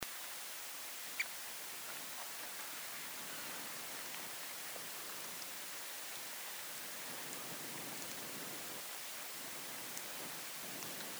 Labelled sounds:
Diademed Sandpiper-Plover (Phegornis mitchellii)
- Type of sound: call
- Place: Huarochirí, Junín, Peru
- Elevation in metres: 4700
- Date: 2015-07-15 14:00
- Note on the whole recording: Natural 'pew' calls given by a bird as it ran over peat bog (perhaps in alarm at our approach?). Some wind and dead air removed